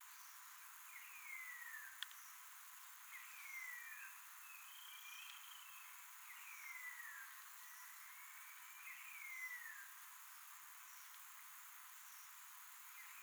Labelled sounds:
Honeyguide Greenbul (Baeopogon indicator)
- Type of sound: song
- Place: Nyachisala Forest, Kakoma, Mwinilunga, Northwestern Province, Zambia
- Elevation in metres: 1400
- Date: 2019-10-05 16:00